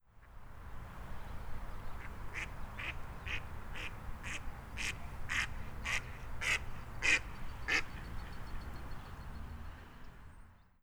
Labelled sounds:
Mallard (Anas platyrhynchos)
- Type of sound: flight call
- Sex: female
- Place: Comarca de la Sidra (near Villaviciosa), Asturias, Asturias, Spain
- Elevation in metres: 0
- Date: 2023-01-06 12:00